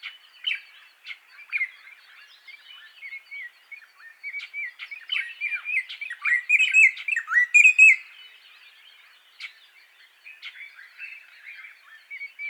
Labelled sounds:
White-browed Robin-Chat (Cossypha heuglini)